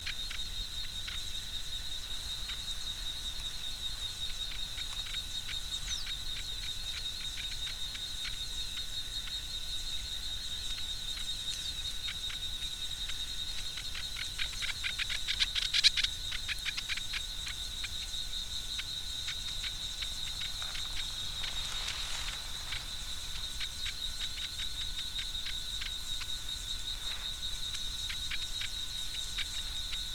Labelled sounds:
Lesser Grass Finch (Emberizoides ypiranganus)
- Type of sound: call
- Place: Aparados da Serra, Rio Grande do Sul, Brazil
- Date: 2005-08-06 09:30
- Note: ID certainty 100%. (Archiv. tape 381 side B track 7 seq. A)